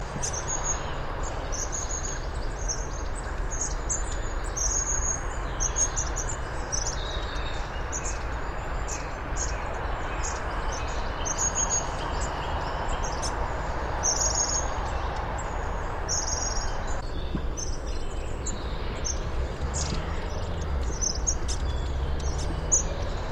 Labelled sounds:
Long-tailed Tit (Aegithalos caudatus)
- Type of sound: call
- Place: Valle du Gesvres entre pont de Massigné y Pont de Forges, La Chapelle-sur-Erdre, Loire-Atlantique, Pays de la Loire, France
- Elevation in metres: 20
- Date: 2016-01-06 08:00